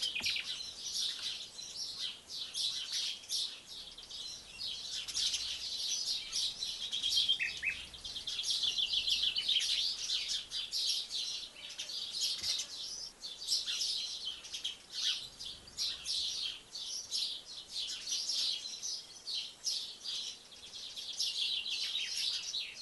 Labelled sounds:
House Sparrow (Passer domesticus)